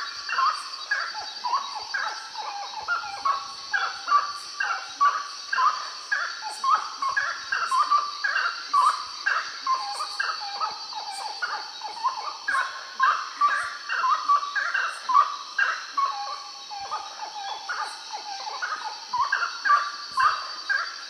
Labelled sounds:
Grey-cowled Wood Rail (Aramides cajaneus)
- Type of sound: song